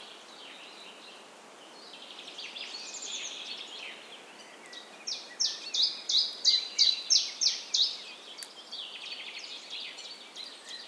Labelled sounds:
Common Chiffchaff (Phylloscopus collybita)
- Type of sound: song